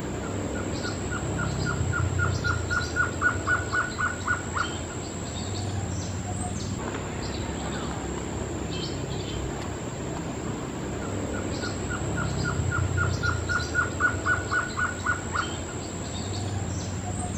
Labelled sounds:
Blue-crowned Trogon (Trogon curucui)
- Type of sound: song
- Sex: male
- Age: adult
- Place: Hotel El Puente, Villa Tunari, Chapare, Departamento de Cochabamba, Bolivia
- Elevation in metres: 320
- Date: 2020-06-02 10:30